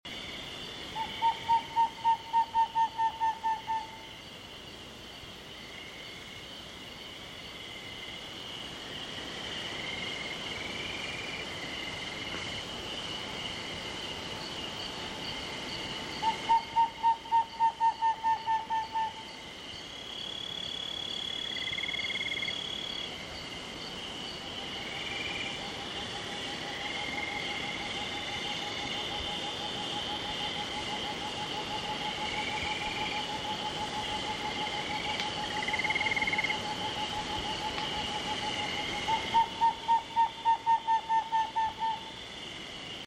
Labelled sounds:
Rufescent Screech Owl (Megascops ingens)
- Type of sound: song
- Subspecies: venezuelanus
- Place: La Soledad Tunnel, 20 km NW Barinitas, Barinas, Venezuela
- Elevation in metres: 1525
- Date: 1985-02-16